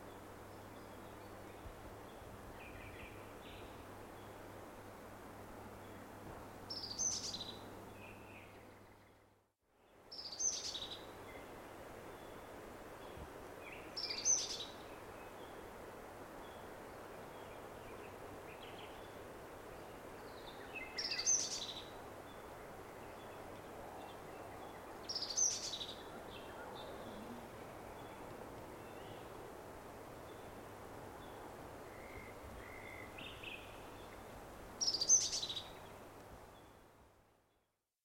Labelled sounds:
Azure Tit (Cyanistes cyanus)
- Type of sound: call